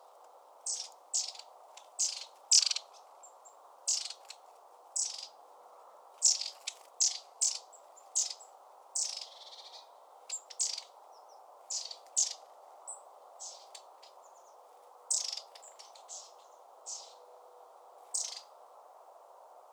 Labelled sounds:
Long-tailed Tit (Aegithalos caudatus)
- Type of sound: call